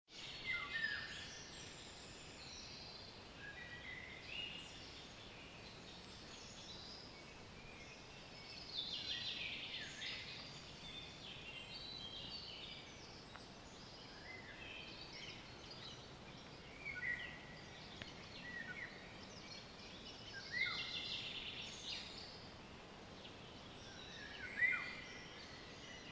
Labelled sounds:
Eurasian Golden Oriole (Oriolus oriolus)
- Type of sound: song
- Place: Hirschgrund-Hütte (near Leimen), Karlsruhe, Baden-Württemberg, Germany
- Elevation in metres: 320
- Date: 2019-06-08 11:06